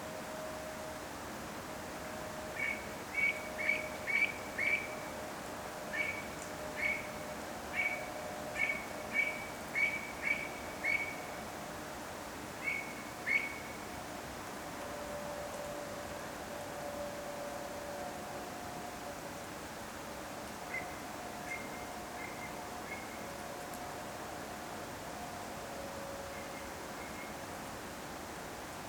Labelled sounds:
Pied Avocet (Recurvirostra avosetta)
- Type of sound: nocturnal flight call
- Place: Dunkerque, Nord, Hauts-de-France, France
- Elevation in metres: 10
- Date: 2021-04-21 00:58